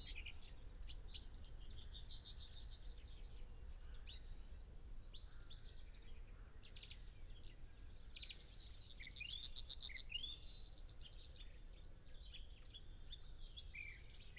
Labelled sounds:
Yellowhammer (Emberiza citrinella)
- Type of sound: song